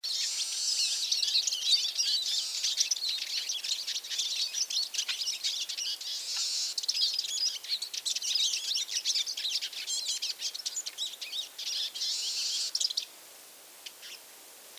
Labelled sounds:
Eurasian Siskin (Spinus spinus)
- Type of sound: song
- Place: Berlin, Spandau Forest, Germany
- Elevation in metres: 30
- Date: 2020-01-20 11:05
- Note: A flock feeding on seeds of alder and birch near Kuhlanke